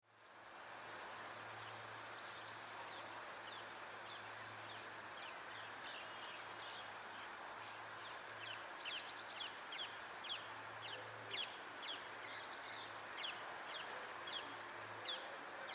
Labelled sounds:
Rose-ringed Parakeet (Psittacula krameri)
- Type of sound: call, flight call
- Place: Brederolaan, Eindhoven, Noord-Brabant, Netherlands
- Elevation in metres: 20
- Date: 2023-02-02 15:51